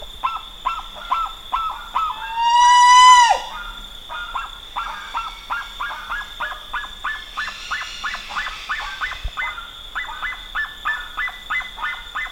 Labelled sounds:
Cauca Guan (Penelope perspicax)
- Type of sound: call, song
- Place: Otun Quimbaya, Colombia
- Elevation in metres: 2000
- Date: 2016-01-31 06:30